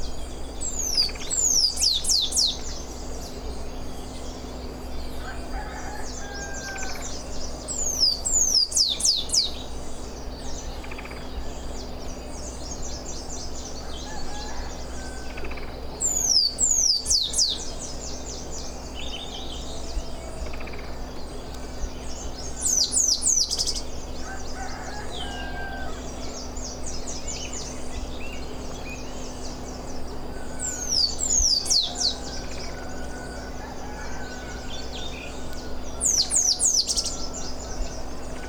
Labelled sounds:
Choco Brushfinch (Atlapetes crassus)
- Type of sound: song
- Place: Distrito Metropolitano de Quito, Pichincha, Parroquia Nanegalito, Nueva Granada, Hacienda Los Yumbos, Ecuador
- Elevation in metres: 1600
- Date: 2023-05-14 05:55